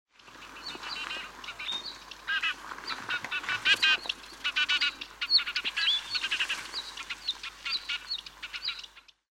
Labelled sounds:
Tibetan Snowfinch (Montifringilla henrici)